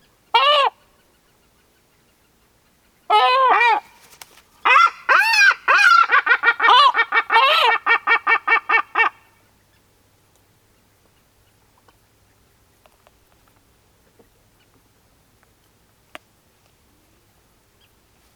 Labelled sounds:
Caspian Gull (Larus cachinnans)